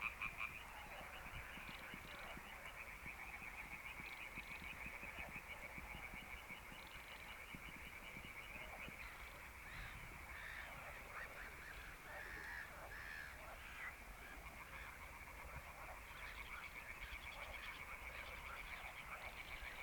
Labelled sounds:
Baillon's Crake (Zapornia pusilla)
- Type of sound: song